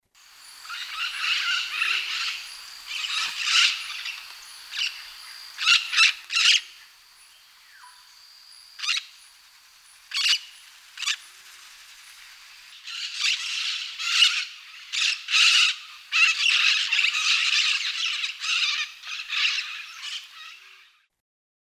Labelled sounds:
White-capped Parrot (Pionus seniloides)
- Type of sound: flight call
- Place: Napo: 'Cabañas San Isidro', 1-2 km SW Cosanga, Ecuador
- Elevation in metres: 2000